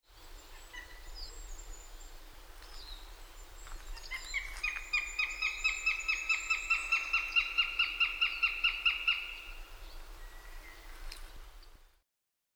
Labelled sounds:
Northern Goshawk (Accipiter gentilis)
- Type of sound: call
- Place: Gmina Lipowiec Kościelny, mławski, mazowieckie, Poland
- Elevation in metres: 170
- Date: 2017-03-10 06:00
- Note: Bird near the nest. Habitat: old pine forest